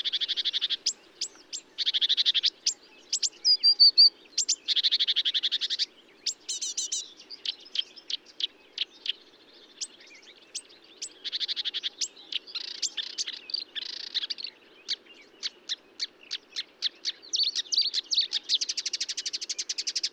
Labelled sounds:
Marsh Warbler (Acrocephalus palustris)
- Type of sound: song